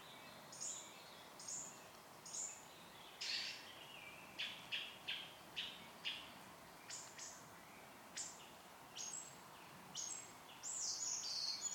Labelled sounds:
Song Thrush (Turdus philomelos)
- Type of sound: song